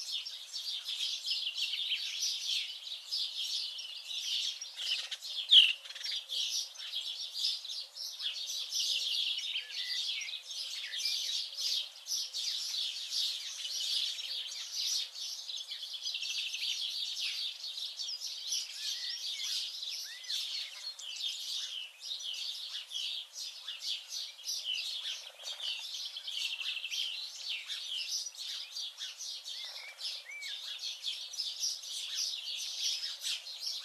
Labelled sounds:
House Sparrow (Passer domesticus)